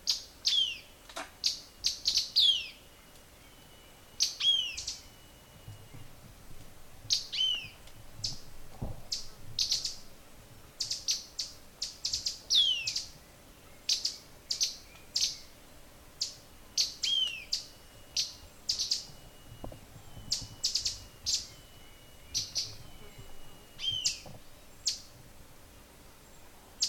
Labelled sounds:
Black-throated Antbird (Myrmophylax atrothorax)